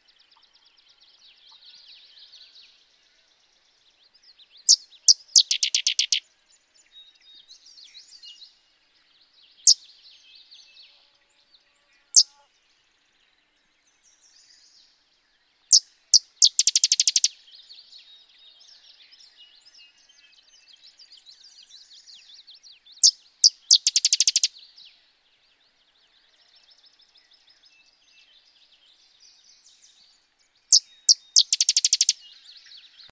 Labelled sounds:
Sedge Wren (Cistothorus stellaris)
- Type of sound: song